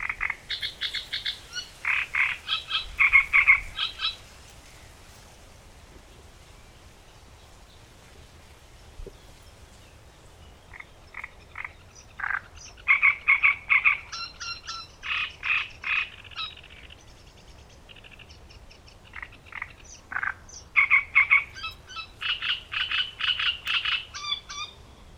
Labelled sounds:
Great Reed Warbler (Acrocephalus arundinaceus)
- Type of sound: song